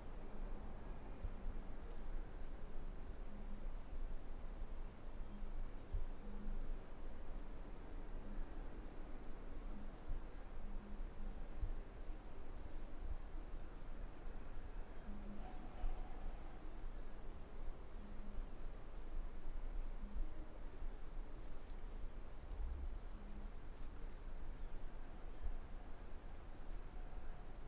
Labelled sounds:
Grey-browed Brushfinch (Arremon assimilis)
- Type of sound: call